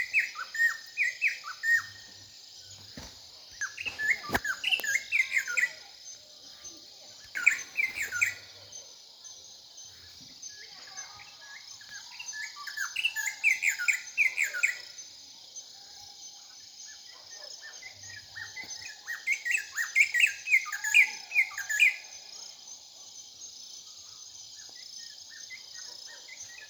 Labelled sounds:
White-browed Robin-Chat (Cossypha heuglini)
- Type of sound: dawn song